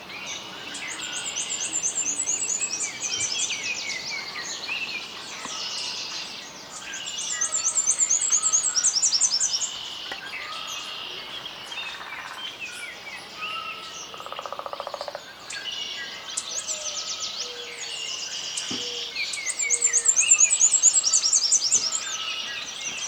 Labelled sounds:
Black-and-white Warbler (Mniotilta varia)
- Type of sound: song
- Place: Magee Marsh, Ohio, United States
- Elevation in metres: 170
- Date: 2018-05-08 7:45